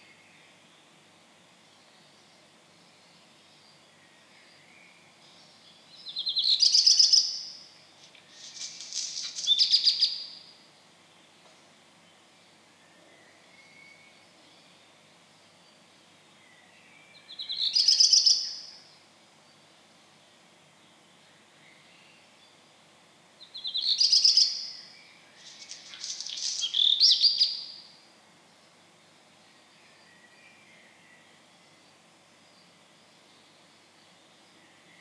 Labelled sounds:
Black Redstart (Phoenicurus ochruros)
- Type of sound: nocturnal flight call